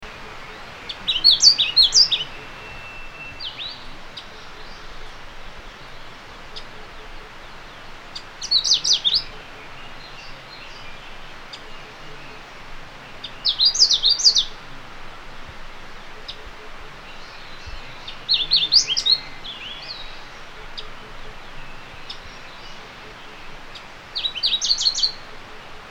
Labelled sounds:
Martens's Warbler (Phylloscopus omeiensis)
- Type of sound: call, song
- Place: Foping Nature Reserve, Qinling Mountains, Shaanxi, China
- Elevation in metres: 1600
- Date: 2012-05-23 10:30